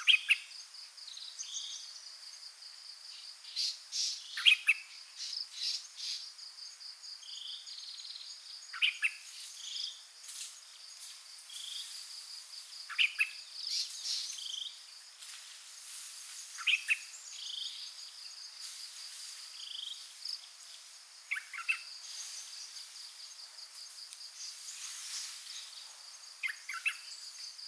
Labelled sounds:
Stripe-throated Bulbul (Pycnonotus finlaysoni)